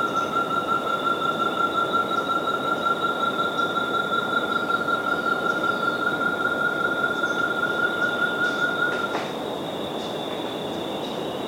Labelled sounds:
Schwartz's Antthrush (Chamaeza turdina)
- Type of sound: song